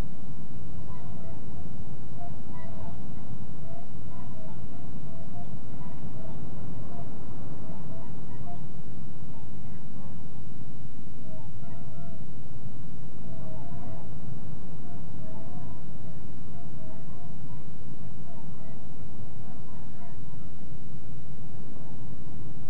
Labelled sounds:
Whooper Swan (Cygnus cygnus)
- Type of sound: nocturnal flight call